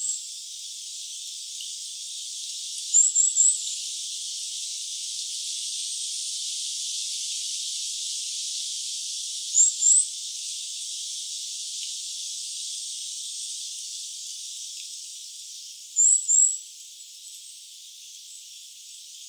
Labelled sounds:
Goldcrest (Regulus regulus)
- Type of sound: call